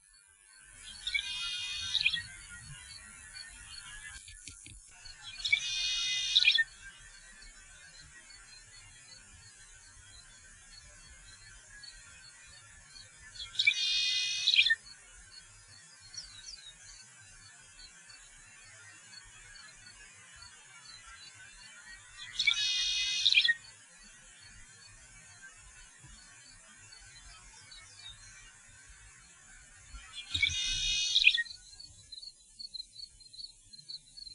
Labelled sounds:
Mourning Sierra Finch (Rhopospina fruticeti)
- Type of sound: song
- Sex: male
- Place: Vallecitos, Luján de Cuyo Department, Mendoza Province, Argentina
- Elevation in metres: 2300
- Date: 1999-01-17 18:30
- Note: Songs of a perched male bird